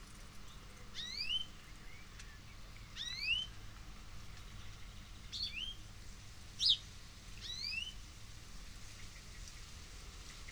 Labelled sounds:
European Greenfinch (Chloris chloris)
- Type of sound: call
- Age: juvenile
- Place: Saint-Aubin-de-Terregatte, Manche, Normandie, France
- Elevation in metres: 50
- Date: 2020-06-01 14:11